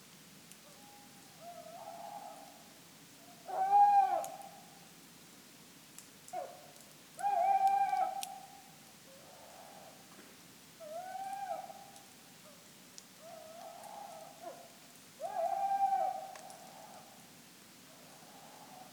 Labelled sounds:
Tawny Owl (Strix aluco)
- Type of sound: song